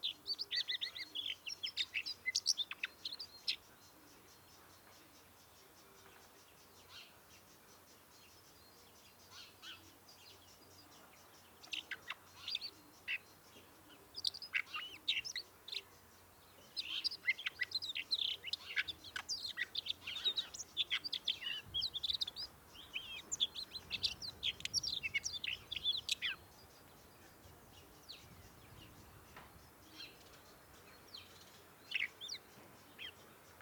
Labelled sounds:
Alpine Accentor (Prunella collaris)
- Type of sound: subsong